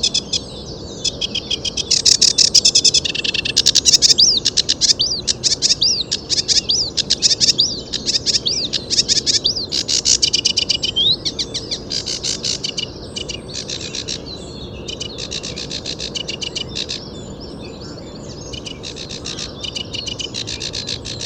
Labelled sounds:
Sedge Warbler (Acrocephalus schoenobaenus)
- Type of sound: song